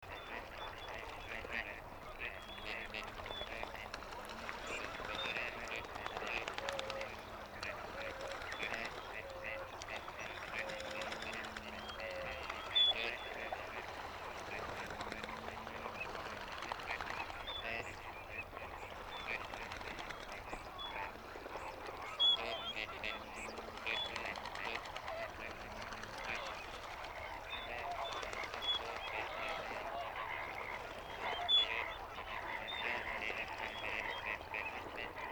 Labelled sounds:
Gadwall (Mareca strepera)
- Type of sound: call
- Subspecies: strepera
- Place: Arles, Bouches-du-Rhone, Provence-Alpes-Côte d'Azur, France
- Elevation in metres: 0
- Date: 1993-12-13 15:30